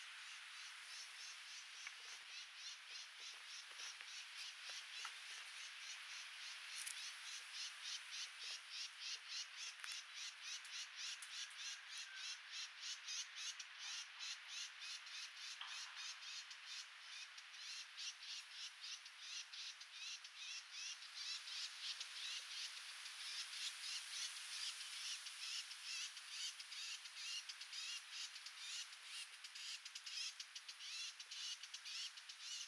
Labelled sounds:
Eurasian Blackcap (Sylvia atricapilla)
- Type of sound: alarm call, call
- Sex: male
- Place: Faumont, Nord, Hauts-de-France, France
- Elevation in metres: 40
- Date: 2020-04-20 12:00